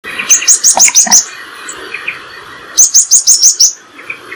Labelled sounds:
Streaked Xenops (Xenops rutilans)
- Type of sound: song
- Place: Santa Cruz Cabrália, Santa Cruz Cabrália, Bahia, Brazil
- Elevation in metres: 10
- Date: 2017-07-28 07:54